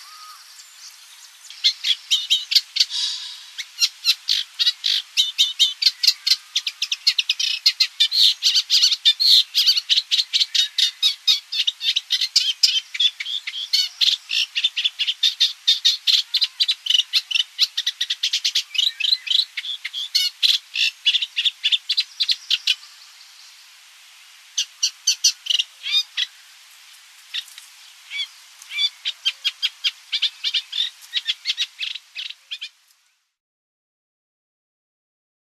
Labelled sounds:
Eurasian Reed Warbler (Acrocephalus scirpaceus)
- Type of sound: song